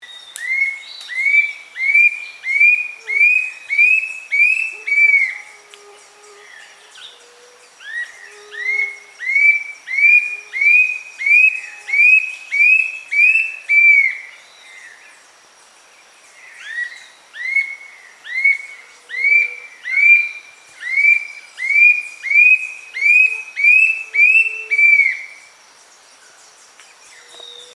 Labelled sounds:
Grey-hooded Attila (Attila rufus)
- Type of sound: song
- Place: Green Trail, Reserva Ecológica de Guapiaçu, RJ, Brazil
- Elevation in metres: 170
- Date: 2017-09-29 09:00
- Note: About 40ft away in mid-successional Atlantic rain forest. Heard initially and called in closer with playback